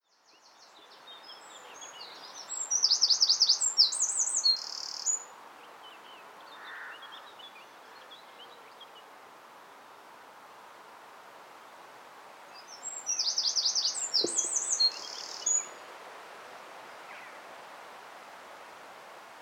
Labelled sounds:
Eurasian Wren (Troglodytes troglodytes)
- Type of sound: song
- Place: Lurgan Park, Craigavon, Northern Ireland, United Kingdom
- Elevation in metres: 50
- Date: 2020-07-06 07:00
- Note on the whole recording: Singing at close range in dense undergrowth road; more distant bird also singing but barely audible. High pass filter (12db, 500Hz) applied to reduce wind hum